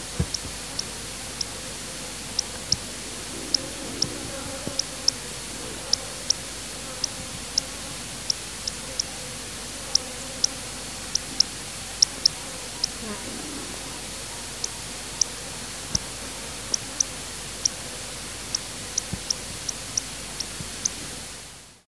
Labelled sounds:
Cream-winged Cinclodes (Cinclodes albiventris)
- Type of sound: call